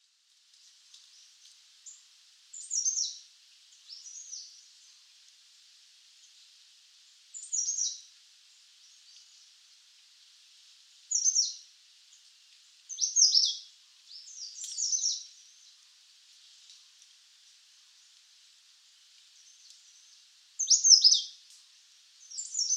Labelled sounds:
Davison's Leaf Warbler (Phylloscopus intensior)
- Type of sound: song
- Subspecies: muleyitensis
- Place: Doi Inthanon National Park, Chiang Mai, Thailand
- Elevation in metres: 1600
- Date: 2014-12-05 17:30